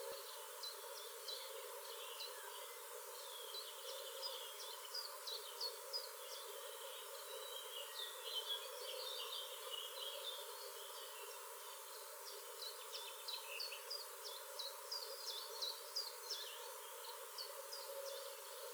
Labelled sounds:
Common Chiffchaff (Phylloscopus collybita)
- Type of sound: song